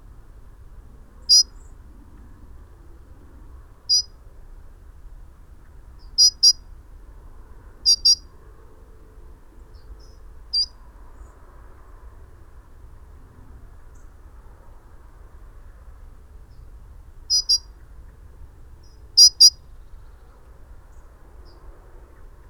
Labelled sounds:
Dunnock (Prunella modularis)
- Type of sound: call